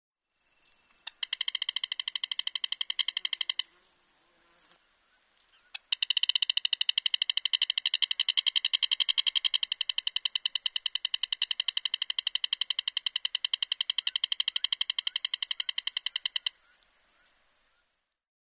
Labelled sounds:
Long-toed Lapwing (Vanellus crassirostris)
- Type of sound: call
- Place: Queen Elizabeth National Park, Uganda
- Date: 2022-06-24 10:00